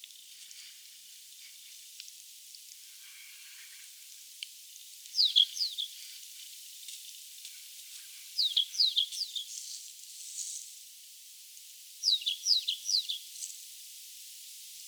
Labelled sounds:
New Zealand Pipit (Anthus novaeseelandiae)
- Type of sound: song